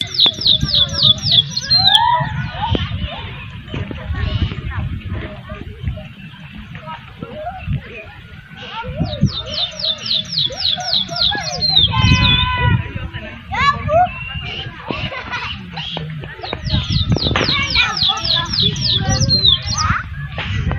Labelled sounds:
Southern Grosbeak-Canary (Crithagra buchanani)
- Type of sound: song
- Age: adult
- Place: Mandegee farm, oloitoktok, Kenya
- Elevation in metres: 1500
- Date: 2020-08-13
- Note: a canary with a dark bill singing a bunting like song on top of a tree